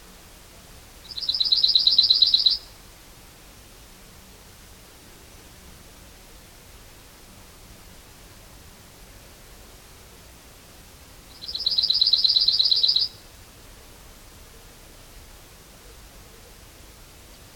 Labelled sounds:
Cirl Bunting (Emberiza cirlus)
- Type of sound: song